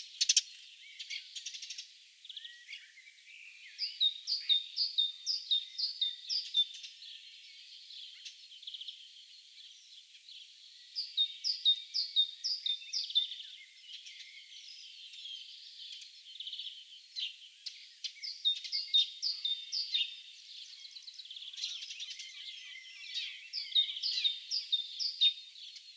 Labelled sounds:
Great Tit (Parus major)
- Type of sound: song